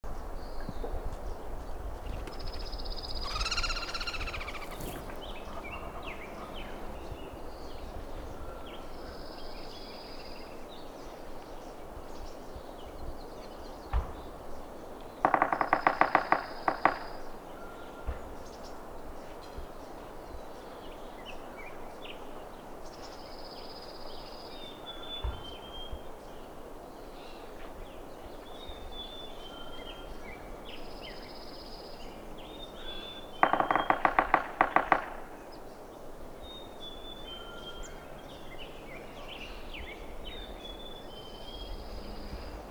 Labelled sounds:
Red-breasted Sapsucker (Sphyrapicus ruber)
- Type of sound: drumming, flight call
- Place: Green Valley Campground, San Bernardino County, California, United States
- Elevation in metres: 2200
- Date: 2015-05-10 08:38